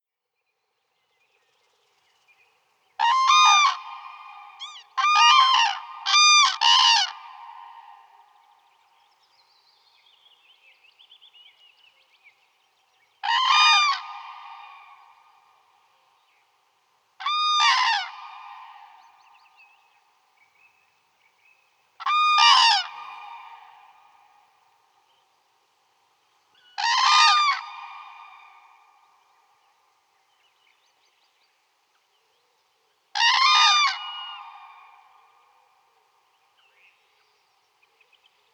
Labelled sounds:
Common Crane (Grus grus)
- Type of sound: call, duet
- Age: adult
- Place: Korvbo, Falun Municipality, Dalarnas län, Sweden
- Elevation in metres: 140
- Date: 2020-06-14 20:00
- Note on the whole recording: A pair of birds lands and starts calling